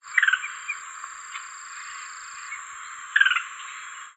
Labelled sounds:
Rusty-fronted Tody-Flycatcher (Poecilotriccus latirostris)
- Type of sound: song
- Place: Pilcopata area, Madre de Dios, Peru
- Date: 2009-07-20 16:00
- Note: ID certainty 100%. (Archiv. tape 541 side A track 173 seq. B)